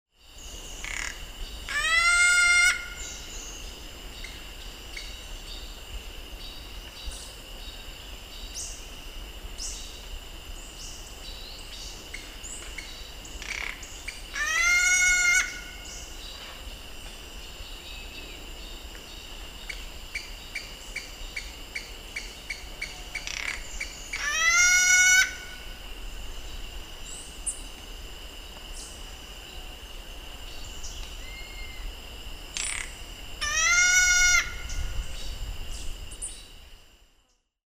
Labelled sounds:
Guianan Toucanet (Selenidera piperivora)
- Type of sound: call
- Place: Belvédère Montagne de Kaw - Roura, French Guiana
- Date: 2010-05-05 09:01